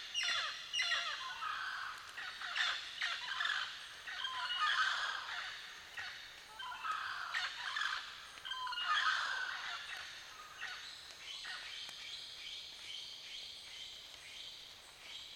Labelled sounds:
Southern Mealy Amazon (Amazona farinosa)